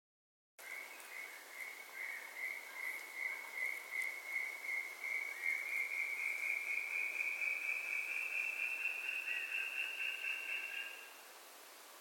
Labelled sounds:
Brown Tinamou (Crypturellus obsoletus)
- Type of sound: song
- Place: Nova Veneza, Santa Catarina state, Brazil
- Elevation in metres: 100
- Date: 2012-09-10 17:30